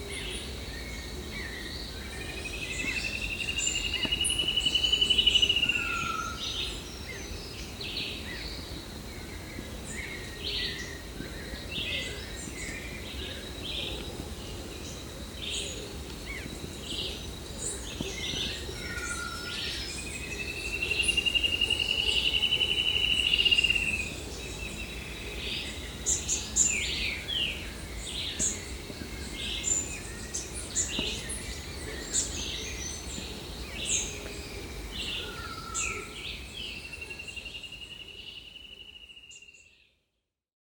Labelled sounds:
Solitary Tinamou (Tinamus solitarius)
- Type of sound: song